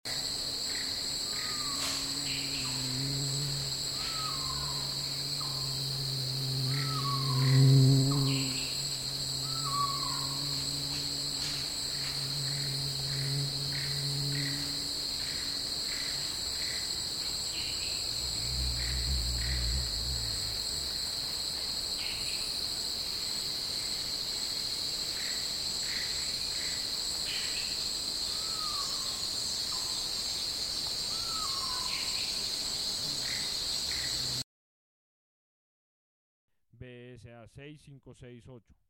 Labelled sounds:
Pavonine Quetzal (Pharomachrus pavoninus)
- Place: PNN Chiribiquete, cunaré- Amú, Colombia
- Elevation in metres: 350
- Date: 2001-01-02